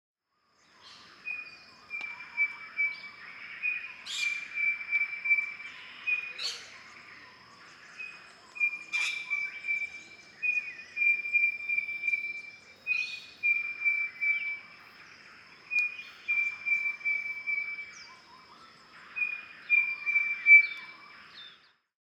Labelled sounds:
Grey-headed Robin (Heteromyias cinereifrons)
- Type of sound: song
- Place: Butchers Creek, Tablelands Regional, Queensland, Australia
- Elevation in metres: 650
- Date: 2020-01-17 07:30